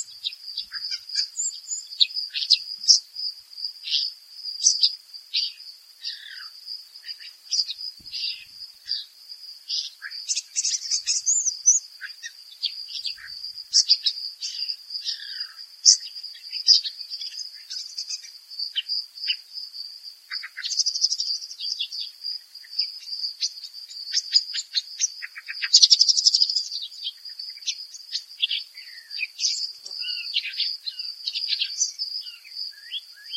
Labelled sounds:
Red-backed Shrike (Lanius collurio)
- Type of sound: song